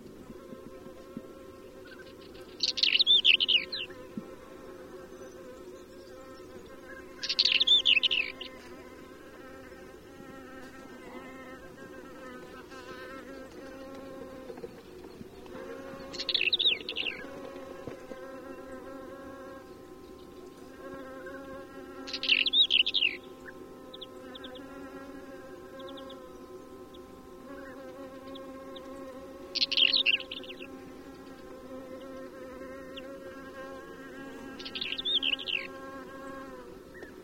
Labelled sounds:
Western Black-eared Wheatear (Oenanthe hispanica)
- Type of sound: song